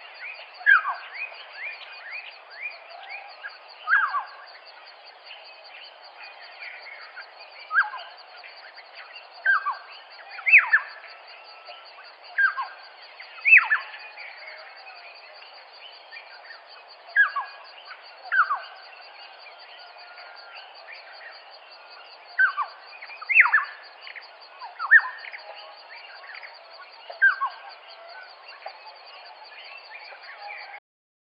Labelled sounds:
Black-headed Oriole (Oriolus larvatus)
- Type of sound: song